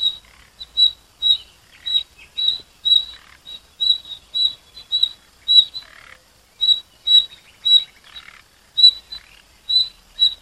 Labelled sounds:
Common Nightingale (Luscinia megarhynchos)
- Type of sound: call